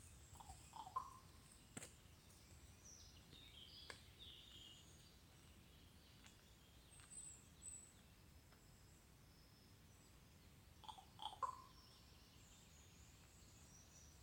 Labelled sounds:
Northern Raven (Corvus corax)
- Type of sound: call
- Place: Ulm, Tübingen, Baden-Württemberg, Germany
- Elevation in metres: 600
- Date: 2019-06-26 09:22
- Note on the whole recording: Bird was perched in a tree